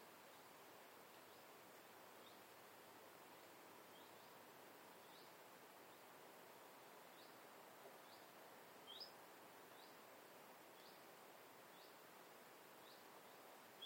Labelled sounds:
Common Chiffchaff (Phylloscopus collybita)
- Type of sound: call